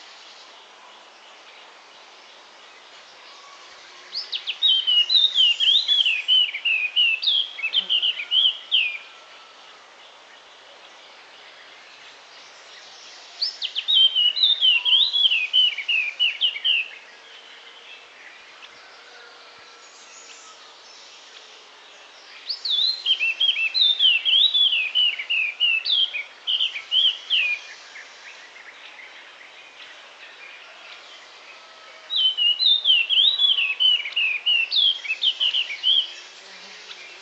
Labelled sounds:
Kikuyu White-eye (Zosterops kikuyuensis)
- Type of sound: song